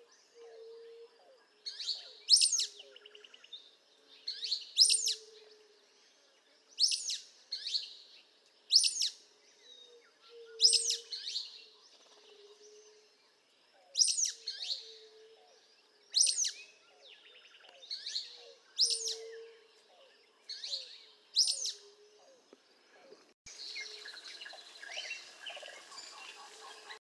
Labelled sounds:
Yellow-billed Cuckoo (Coccyzus americanus)